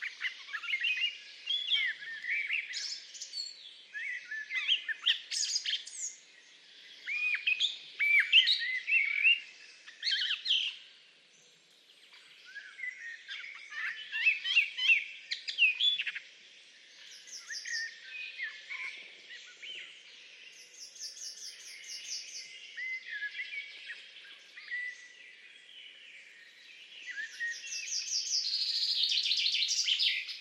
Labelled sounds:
Song Thrush (Turdus philomelos)
- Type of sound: song